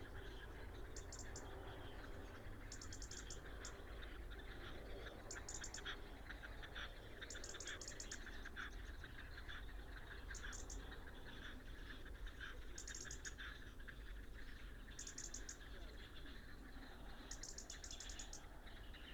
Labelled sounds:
Red-legged Partridge (Alectoris rufa)